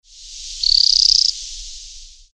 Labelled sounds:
Band-tailed Earthcreeper (Ochetorhynchus phoenicurus)
- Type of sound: song
- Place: Puerto Madryn, Chubut, Argentina
- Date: 2003-11-30